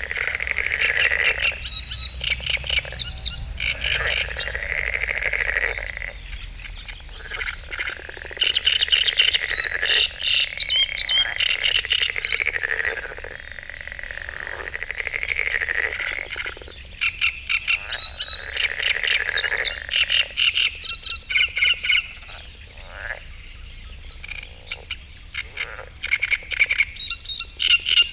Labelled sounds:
Marsh Frog (Pelophylax ridibundus)
- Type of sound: advertisement call